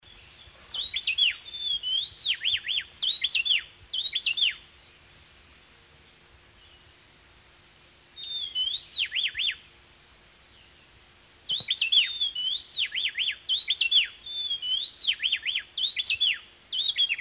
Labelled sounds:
Rufous-breasted Wren (Pheugopedius rutilus)
- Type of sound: song
- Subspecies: laetus
- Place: Magdalena: San Lorenzo ridge, Sierra Nevada de Santa Marta, Colombia
- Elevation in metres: 1400
- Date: 2007-02-24 06:45
- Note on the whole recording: Edge of clearing in humid forest with coffee. Krabbe (2008) cut 3. Tape reference: A 496-512